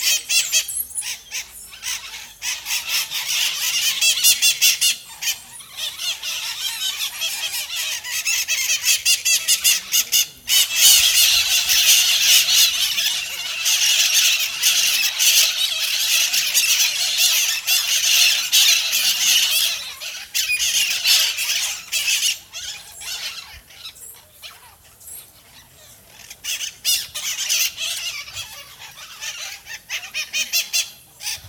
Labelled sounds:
White-eyed Parakeet (Psittacara leucophthalmus)
- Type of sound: song